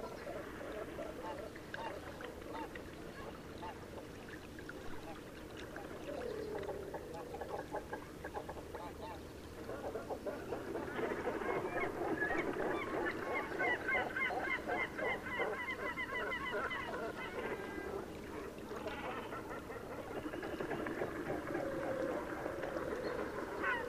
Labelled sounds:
Great Cormorant (Phalacrocorax carbo)
- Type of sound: call